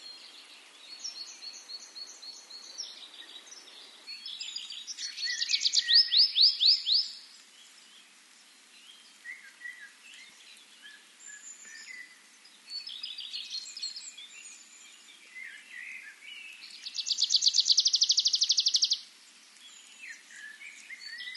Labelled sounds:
Tree Pipit (Anthus trivialis)
- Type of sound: song